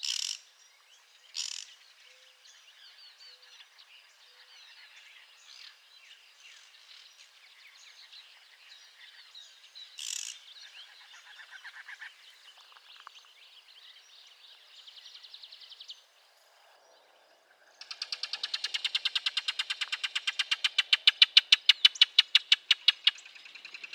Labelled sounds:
Cactus Wren (Campylorhynchus brunneicapillus)
- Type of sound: call